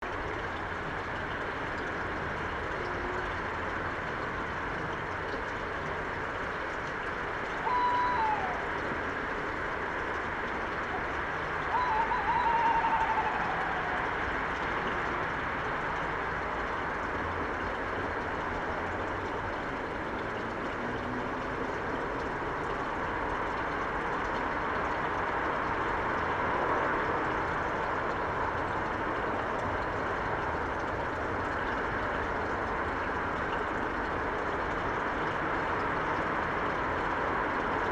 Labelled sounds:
Tawny Owl (Strix aluco)
- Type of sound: song
- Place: Great Britain (near Denver), Norfolk, England, United Kingdom
- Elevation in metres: 30
- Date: 2021-02-03 19:30